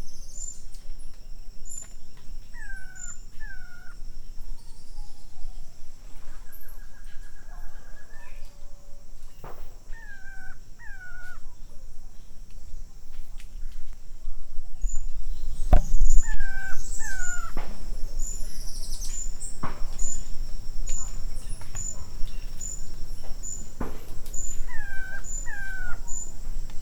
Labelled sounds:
Black-crowned Antshrike (Thamnophilus atrinucha)
- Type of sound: song